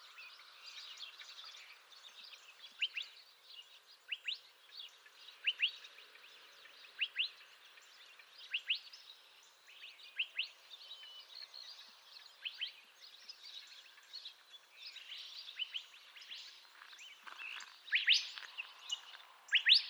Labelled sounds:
Curve-billed Thrasher (Toxostoma curvirostre)
- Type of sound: call